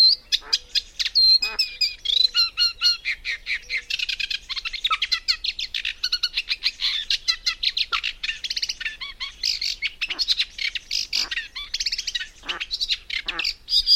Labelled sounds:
Eurasian Reed Warbler (Acrocephalus scirpaceus)
- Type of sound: song